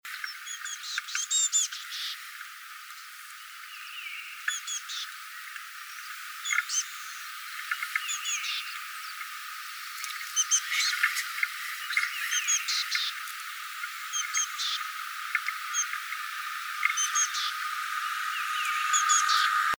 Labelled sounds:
Sichuan Tit (Poecile weigoldicus)
- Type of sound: song
- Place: Baxi Forest, nr RuoErGai, Sichuan, China
- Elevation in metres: 3400
- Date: 2012-05-30 09:15
- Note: Two birds in roadside scrub near coniferous forest